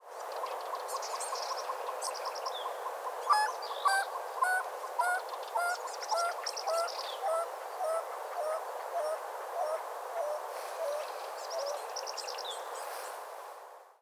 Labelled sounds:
Moustached Turca (Pteroptochos megapodius)
- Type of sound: begging call, call, song
- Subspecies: megapodius
- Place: Yerba Loca, Santiago, Region Metropolitana, Chile
- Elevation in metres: 1800
- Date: 2017-08-31 11:30
- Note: The bird sang this signal when it was perched over dried stick. Before this acoustic signal, another "Moustached turca" sang too far a fast acoustic signal like (qua qua qua qua). I suppossed that this is a territory call as a response of other signal